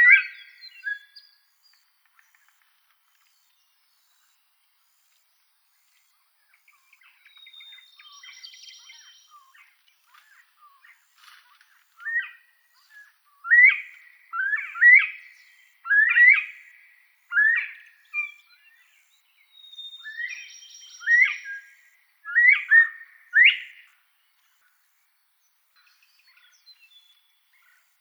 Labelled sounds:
Northern Bobwhite (Colinus virginianus)